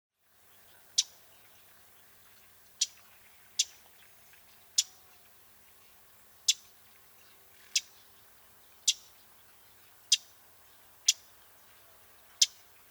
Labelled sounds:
Common Yellowthroat (Geothlypis trichas)
- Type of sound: call
- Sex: female
- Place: Coastal Prairie Trail, Flamingo, Everglades National Park, Florida, United States
- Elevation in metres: 0
- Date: 2014-01-26 07:38
- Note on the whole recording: brushy habitat